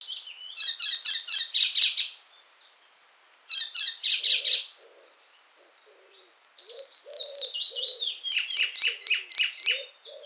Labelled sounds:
Icterine Warbler (Hippolais icterina)
- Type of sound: imitation, song, subsong
- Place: Greune Stee, Borkum, Leer (Ostfriesland), Niedersachsen, Germany
- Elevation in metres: 0
- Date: 2011-06-25 06:15